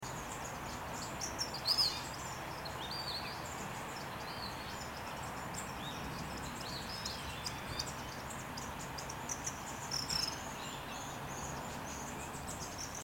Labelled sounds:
Weebill (Smicrornis brevirostris)
- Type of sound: call
- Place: Woodlands Historic Park. (near Greenvale), City of Hume, Victoria, Australia
- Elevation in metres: 140
- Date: 2021-06-14 11:45